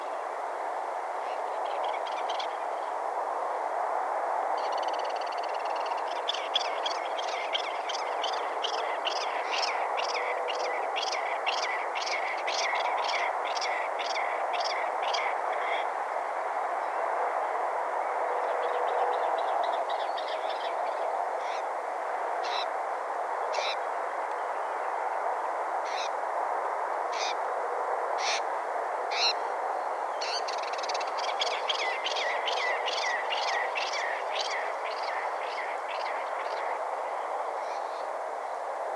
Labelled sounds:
Great Spotted Cuckoo (Clamator glandarius)
- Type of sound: flight call
- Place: Aix-en-Provence, Bouches-du-Rhône, Provence-Alpes-Côte d'Azur, France
- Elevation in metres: 110
- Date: 2021-04-14 18:00